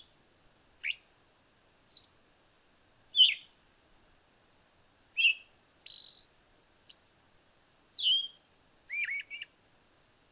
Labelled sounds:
Scaly Thrush (Zoothera dauma)
- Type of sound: song